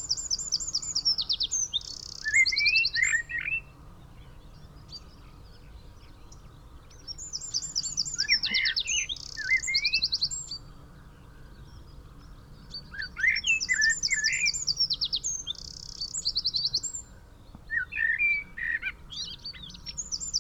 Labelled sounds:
Common Blackbird (Turdus merula)
- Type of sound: song